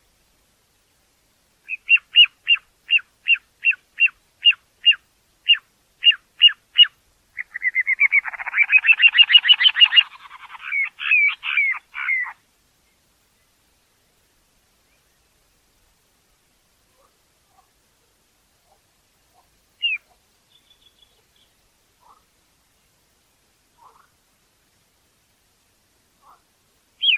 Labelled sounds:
Little Ringed Plover (Charadrius dubius)